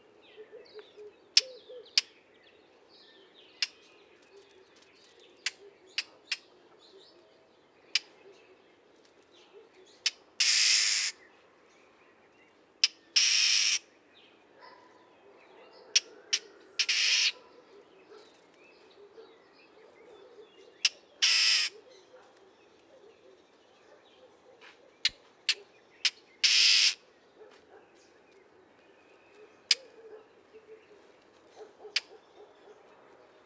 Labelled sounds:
Tropical Boubou (Laniarius major)
- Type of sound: call
- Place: Chisipite, Harare, Zimbabwe
- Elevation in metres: 1500
- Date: 1995-04-20 06:00